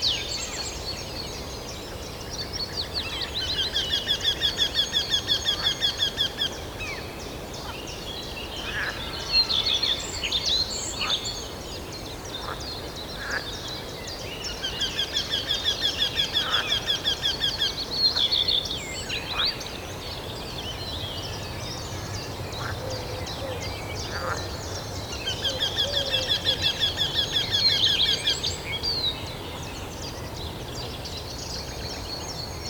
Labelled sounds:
Eurasian Wryneck (Jynx torquilla)
- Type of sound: song